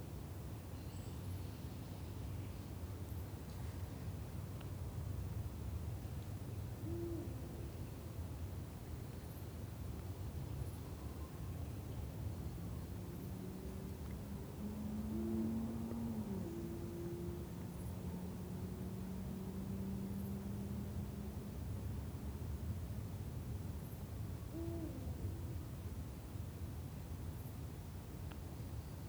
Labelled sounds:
Eurasian Eagle-Owl (Bubo bubo)
- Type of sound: song